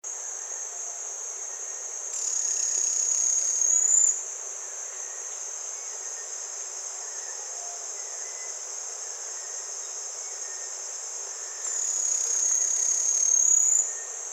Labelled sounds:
Golden-crowned Spadebill (Platyrinchus coronatus)
- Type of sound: song
- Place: Machadinho d'Oeste, Rondônia, Brazil
- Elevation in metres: 90
- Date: 2014-02-09 08:30